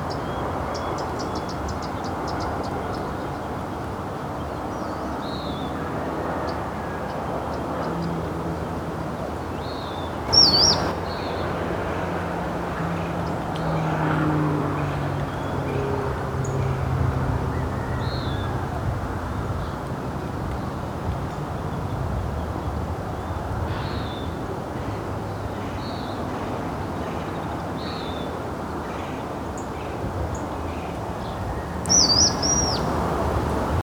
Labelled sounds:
Greenish Elaenia (Myiopagis viridicata)
- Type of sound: song